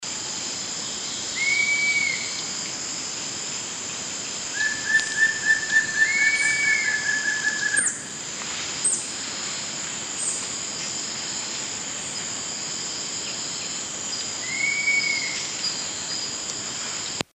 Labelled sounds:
Dusky-capped Flycatcher (Myiarchus tuberculifer)
- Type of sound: call
- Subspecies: tuberculifer
- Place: Amazonia Lodge, Alto Madre de Dios, Peru
- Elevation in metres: 650